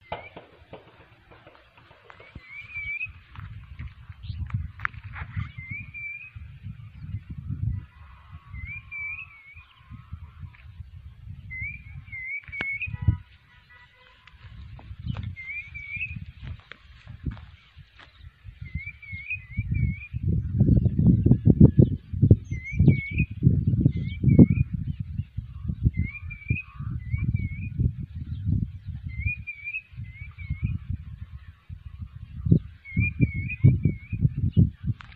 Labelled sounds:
Rufous-naped Lark (Mirafra africana)
- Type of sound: song
- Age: adult
- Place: Engikaret Lark plains, Arusha, Tanzania
- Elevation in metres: 1400
- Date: 2022-10-05 8:49